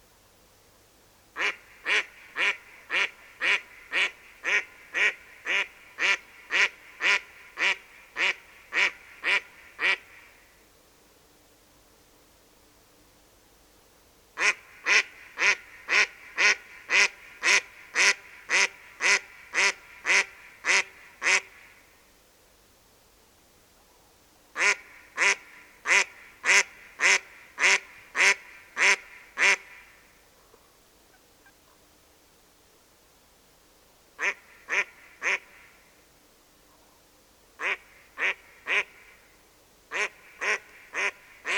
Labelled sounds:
Mallard (Anas platyrhynchos)
- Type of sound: call